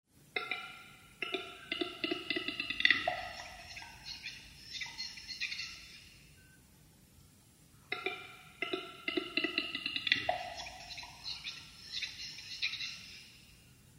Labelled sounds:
Western Capercaillie (Tetrao urogallus)
- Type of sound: song
- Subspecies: urogallus
- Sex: male
- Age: adult
- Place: Gmina Augustów (near Augustów), Augustów County, Podlaskie Voivodeship, Poland
- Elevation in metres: 120
- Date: 2022-03-13 06:00